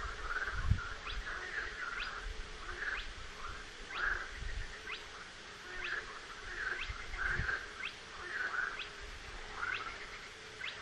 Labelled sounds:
Spotted Crake (Porzana porzana)
- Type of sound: song